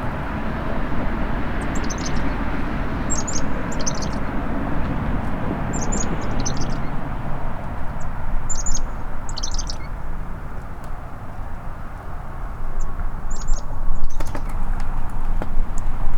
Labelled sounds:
Black-capped Chickadee (Poecile atricapillus)